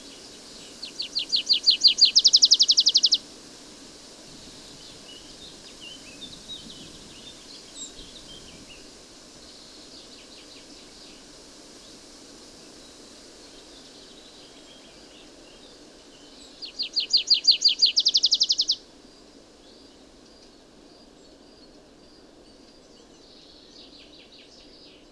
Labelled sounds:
Tree Pipit (Anthus trivialis)
- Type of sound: song
- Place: Notre-Dame-des-Landes, Loire-Atlantique, Pays de la Loire, France
- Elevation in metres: 80
- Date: 2017-06-06 06:06
- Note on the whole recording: Tascam DR05 - Wildtronics parabole - La Riotière